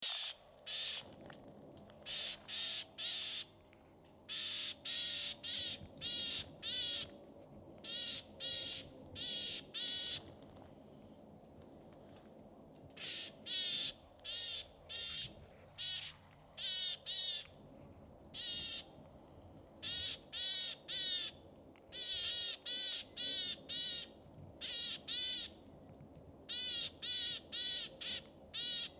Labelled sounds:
Willow Tit (Poecile montanus)
- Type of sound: call, song
- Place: Høsbjør, Ringsaker, County of Hedmark, Norway
- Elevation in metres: 150
- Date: 2018-12-04 13:44